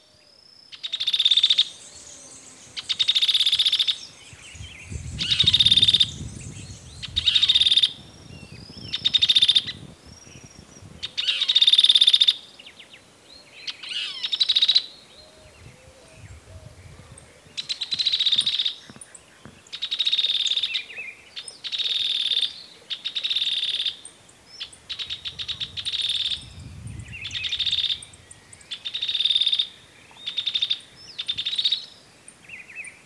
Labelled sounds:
Crested Hornero (Furnarius cristatus)
- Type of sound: call
- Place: Filadelfia, Boquerón, Paraguay
- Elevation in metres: 150
- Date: 2014-09-20 06:30